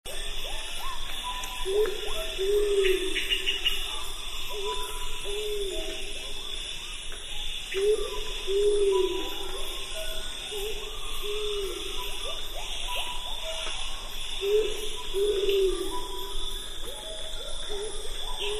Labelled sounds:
Bornean Ground Cuckoo (Carpococcyx radiceus)
- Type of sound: song
- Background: Bornean White-bearded Gibbon (Hylobates albibarbis)
- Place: Lekahan, Gunung Palung National Park, West Kalimantan, Borneo, Indonesia
- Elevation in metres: 40
- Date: 2000-08-10
- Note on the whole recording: Song back and forth between 2 individuals